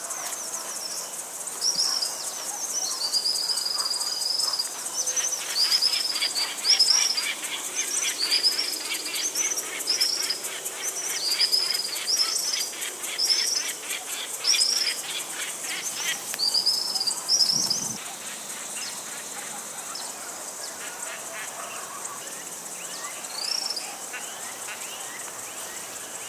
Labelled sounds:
Peregrine Falcon (Falco peregrinus)